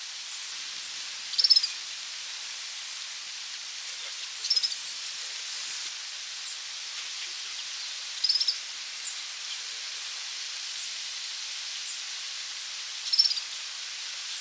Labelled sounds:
European Serin (Serinus serinus)
- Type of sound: call